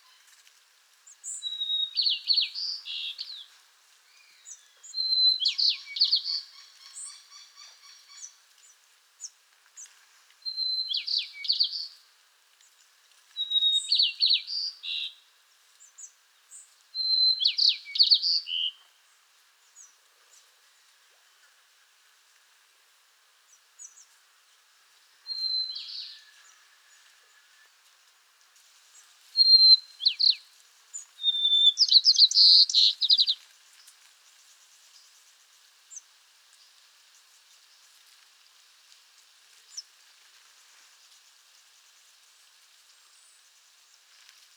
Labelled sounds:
White-crowned Sparrow (Zonotrichia leucophrys)
- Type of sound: song